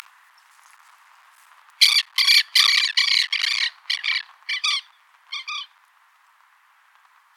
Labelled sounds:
Southern Lapwing (Vanellus chilensis)
- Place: Ushuaia, Ushuaia Department, Tierra del Fuego Province, Argentina
- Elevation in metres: 0
- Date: 2023-02-17 19:00